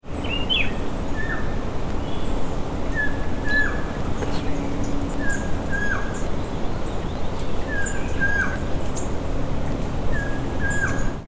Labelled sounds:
Crested Quetzal (Pharomachrus antisianus)
- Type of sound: song
- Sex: male
- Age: adult
- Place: Reserva Natural El Cedro, Pitalito, Huila, Colombia
- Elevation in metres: 2300
- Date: 2022-03-31 13:30